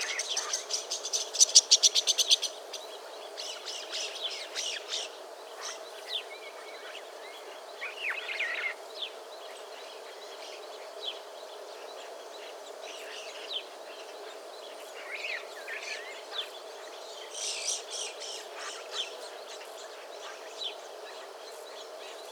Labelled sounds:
Rosy Starling (Pastor roseus)